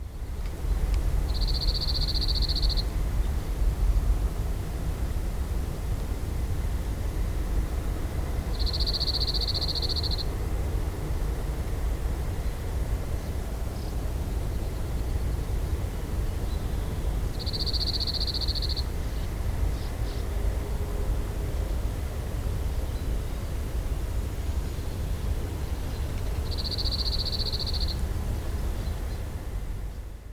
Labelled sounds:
Cirl Bunting (Emberiza cirlus)
- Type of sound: song
- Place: Pougny-Gare, Pougny, Ain, France
- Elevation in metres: 340
- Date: 2013-08-02 08:00